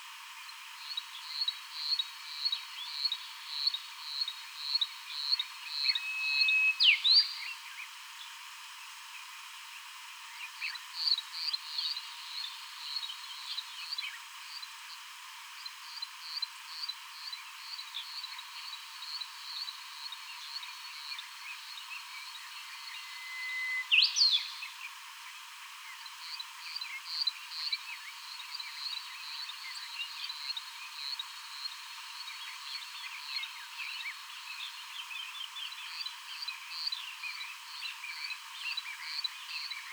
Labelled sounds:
Russet Bush Warbler (Locustella mandelli)
- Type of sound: song